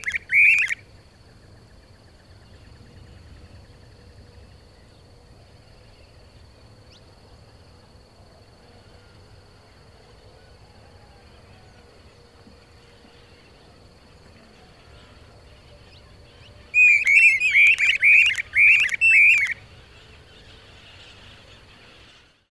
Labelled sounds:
Streamer-tailed Tyrant (Gubernetes yetapa)